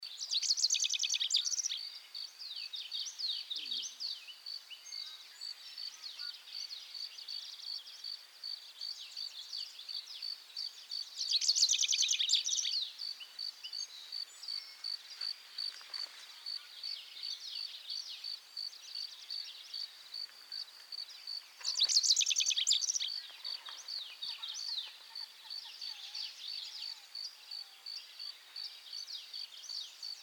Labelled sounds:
Rufous-crowned Sparrow (Aimophila ruficeps)
- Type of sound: song
- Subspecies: canescens
- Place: United States Sweetwater River, SDNWR, San Diego County, United States
- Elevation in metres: 100
- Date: 2001-05-13 09:00